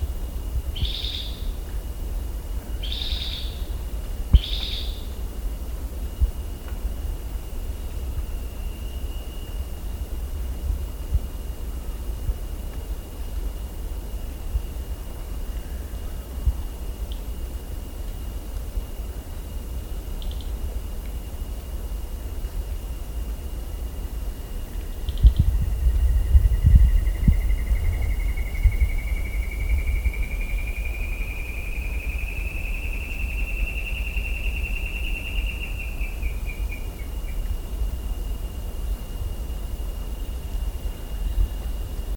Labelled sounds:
Tyrannine Woodcreeper (Dendrocincla tyrannina)